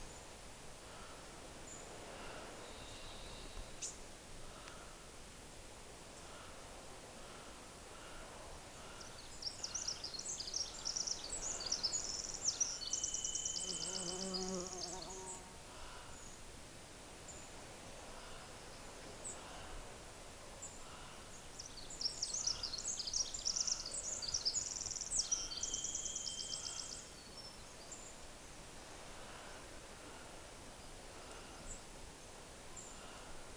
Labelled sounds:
Pacific Wren (Troglodytes pacificus)
- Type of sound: song
- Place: Ramsay Island, Haida Gwaii, British Columbia, Canada
- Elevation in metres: 20
- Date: 2013-06-30 06:30
- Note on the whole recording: SM2, unmodified